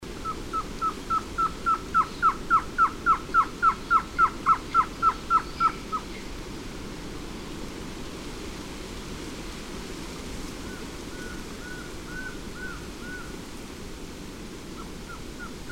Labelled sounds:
Surucua Trogon (Trogon surrucura)
- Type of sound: song
- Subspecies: aurantius
- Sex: male
- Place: Boa Nova wet forest, Bahia, Brazil
- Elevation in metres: 800
- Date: 2001-11-08 10:19